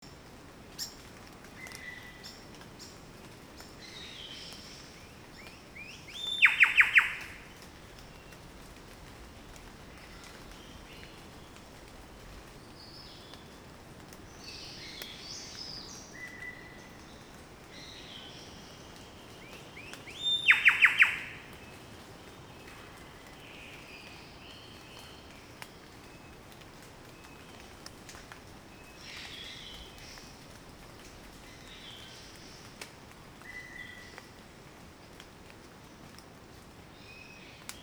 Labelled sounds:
Bower's Shrikethrush (Colluricincla boweri)
- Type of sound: song
- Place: Mt Lewis, Atherton Tableland, Qld, Australia
- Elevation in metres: 1000
- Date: 2011-11-10 08:30